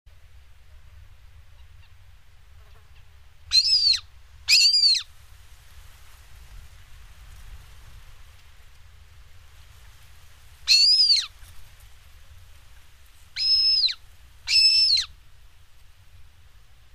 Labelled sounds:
Montagu's Harrier (Circus pygargus)
- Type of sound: call
- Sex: female, male
- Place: Sierra Norte de Sevilla (near Gerena), Sevilla, Andalucía, Spain
- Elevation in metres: 60
- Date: 2017-04-06